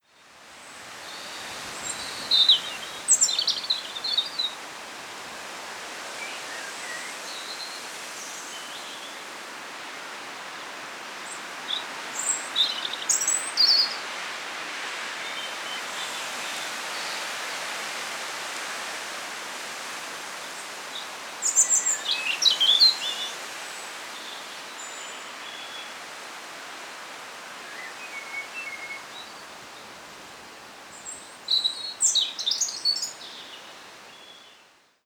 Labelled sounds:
European Robin (Erithacus rubecula)
- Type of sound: song
- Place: Azores, Portugal
- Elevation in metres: 420
- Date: 2015-07-02 12:30